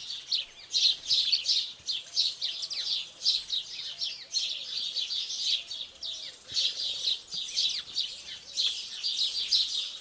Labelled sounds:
House Sparrow (Passer domesticus)